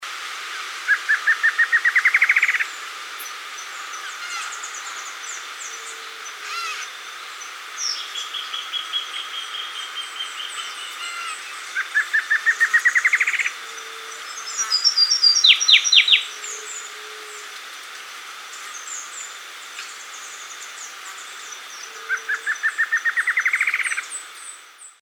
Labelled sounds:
Bolivian Slaty Antshrike (Thamnophilus sticturus)
- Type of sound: song
- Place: Corumbá, MS, Brazil
- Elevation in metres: 150
- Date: 2000-01-16 07:03